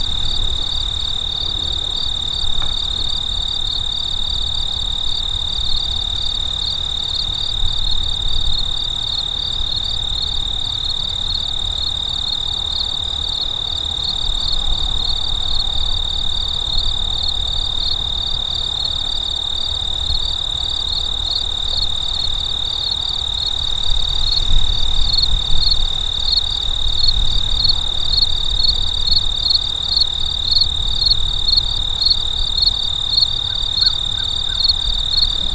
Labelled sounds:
Four-spotted tree cricket (Oecanthus quadripunctatus)
- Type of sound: calling song
- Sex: male
- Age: adult
- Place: Croton Point Park, Croton-on-Hudson, Westchester County, New York, United States
- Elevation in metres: 30
- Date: 2023-09-22 15:31
- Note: Windy and partly cloudy. Ambient temperature may not reflect cricket's temperature